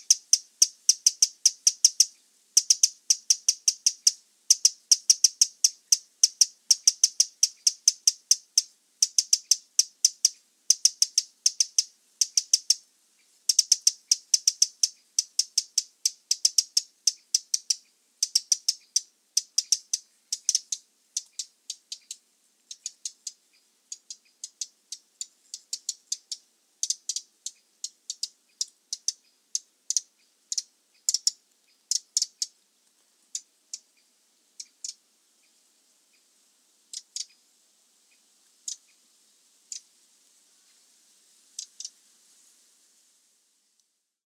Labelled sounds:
Eurasian Wren (Troglodytes troglodytes)
- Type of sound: call